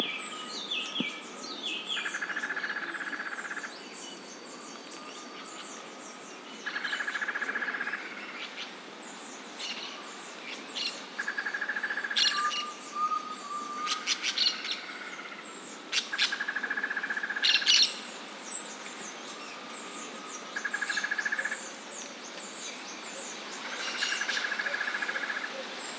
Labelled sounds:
Bolivian Slaty Antshrike (Thamnophilus sticturus)
- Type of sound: subsong
- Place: San Joaquin (near Puerto Ustarez), Mamore, Departamento del Beni, Bolivia
- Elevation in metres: 140
- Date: 2021-08-13 08:28